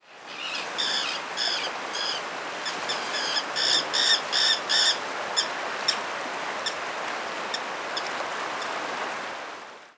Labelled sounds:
Common Tern (Sterna hirundo)
- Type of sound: flight call
- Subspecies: hirundo
- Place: Azores, Portugal
- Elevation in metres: 0
- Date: 2015-07-07 20:30
- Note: 2 birds chasing each other (one has caught a fish). High-pass filter (1000Hz, 6dB)